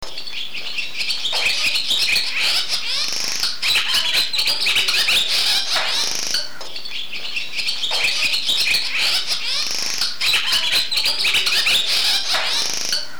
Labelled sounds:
Barn Swallow (Hirundo rustica)
- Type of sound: song
- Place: Rimbik, Darjeeling, India
- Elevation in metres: 2000
- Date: 2004-05-02